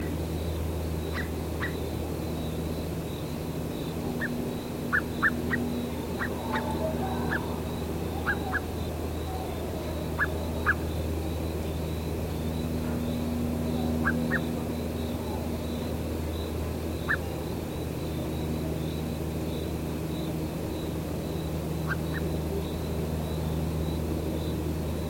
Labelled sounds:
Common Poorwill (Phalaenoptilus nuttallii)
- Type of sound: call
- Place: East Loma Alta Drive, Altadena, Los Angeles County, California, United States
- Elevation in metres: 460
- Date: 2015-11-06 18:54
- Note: Same bird and location as in XC289195. Natural vocalizations as the bird was flying out to catch bugs and then returning to its regular perch. I observed the bird doing this from the same perch for well over one hour continuously and then intermittently until about 11 pm. The bird made this sound every time I saw it fly out to pursue prey but it also made this sound while perched even if it hadn't flown out. Habitat: steep, south-facing slope with sparse chaparral adjacent to a residential neighborhood. This is at the northern edge of Altadena, CA. This was the third consecutive night that I had seen and heard a common poorwill at this location. Human voices and a distant airplane are also audible. Equipment: Olympus LS-10S, Sennheiser ME62 microphone, and a Telinga 22 inch parabolic dish. Modifications to the file: cropped